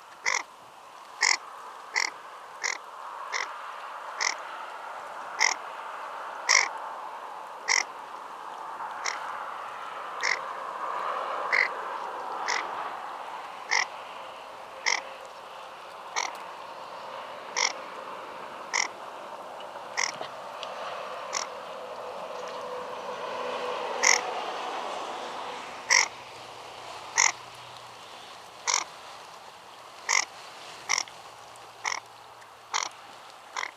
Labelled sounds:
Barrow's Goldeneye (Bucephala islandica)